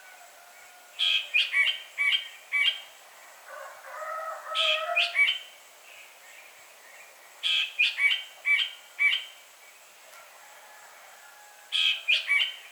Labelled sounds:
Fork-tailed Drongo (Dicrurus adsimilis)
- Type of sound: song
- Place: Gede (near Watamu), Malindi, Kilifi County, Kenya
- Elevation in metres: 10
- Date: 2022-04-22 05:30
- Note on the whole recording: song of same bird as XC756266, XC756267, XC756270, XC756271, XC756274 and XC756276, but another 90 minutes later. It has changed again to a different motive, this time calm again and similar, but not identical to the motive of XC756270. Another bird answering in the background using a similar motive, audible e.g. from 1:08